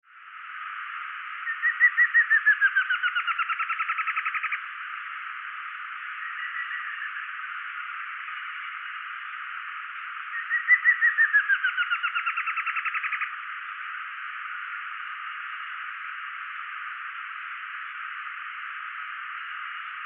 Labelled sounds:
Plain Antvireo (Dysithamnus mentalis)
- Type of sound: song
- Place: SFF Otun-Quimbaya, Risaralda, Colombia
- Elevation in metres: 1870
- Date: 2014-02-12 09:30